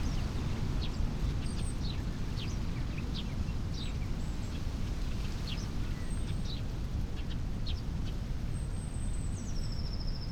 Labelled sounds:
European Robin (Erithacus rubecula)
- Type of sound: song